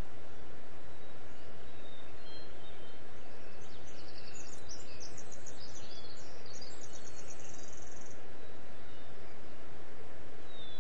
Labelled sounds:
Pacific Wren (Troglodytes pacificus)
- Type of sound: song